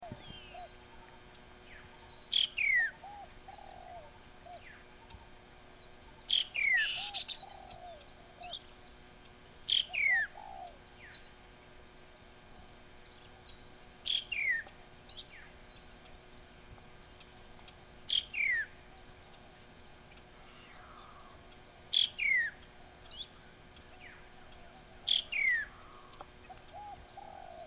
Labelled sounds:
Chestnut-capped Babbler (Timalia pileata)
- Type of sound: call
- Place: Sorng Rokavorn Community Forest, Oddar Meanchey Province, Cambodia
- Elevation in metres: 60
- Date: 2010-11-27 06:30